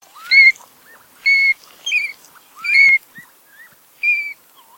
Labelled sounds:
European Golden Plover (Pluvialis apricaria)
- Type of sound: call
- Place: Lapinjärvi, Laukaa, Central Finland, Finland
- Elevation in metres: 90
- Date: 2012-05-13 07:00